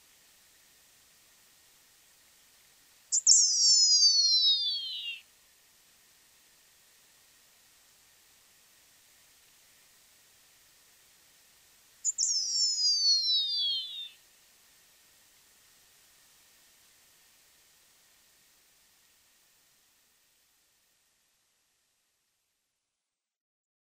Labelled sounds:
Yellowish Pipit (Anthus lutescens)
- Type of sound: Song (display in flight)